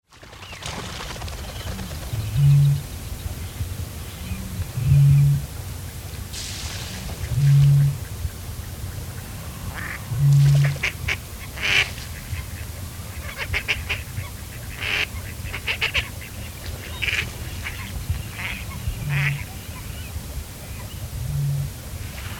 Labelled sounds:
Eurasian Bittern (Botaurus stellaris)
- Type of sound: song
- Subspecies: stellaris
- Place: Aventofter Landstrasse, Germany
- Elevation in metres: 0
- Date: 2012-05-02 21:00
- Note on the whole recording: Song of two birds. Actual elevation -1 m